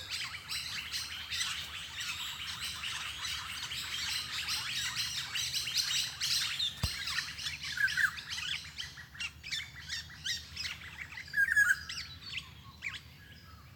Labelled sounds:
Noisy Miner (Manorina melanocephala)
- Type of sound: call